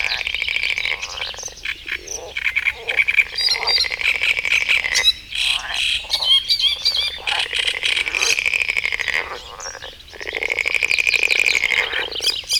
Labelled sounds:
Marsh Frog (Pelophylax ridibundus)
- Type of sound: advertisement call